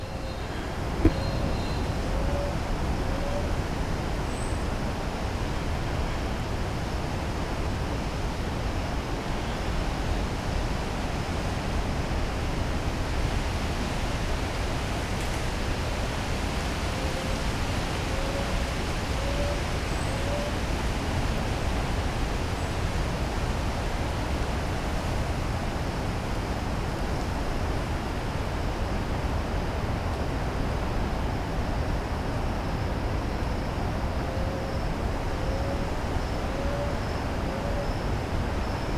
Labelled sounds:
Pacific Emerald Dove (Chalcophaps longirostris)
- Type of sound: call
- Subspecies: rogersi
- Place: Lord Howe Island, New South Wales, Australia
- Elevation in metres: 10
- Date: 2016-06-06 16:00